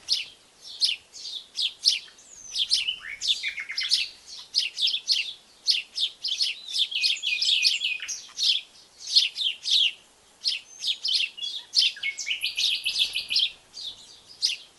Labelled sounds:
House Sparrow (Passer domesticus)